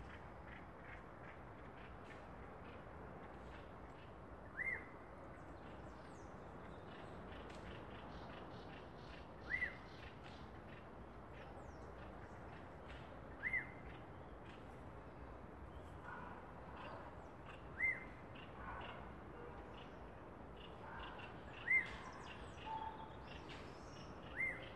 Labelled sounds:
Black-backed Puffback (Dryoscopus cubla)
- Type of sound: call